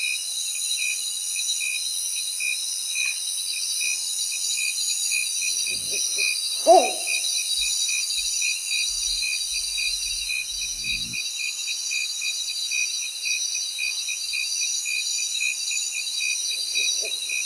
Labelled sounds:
Black-banded Owl (Strix huhula)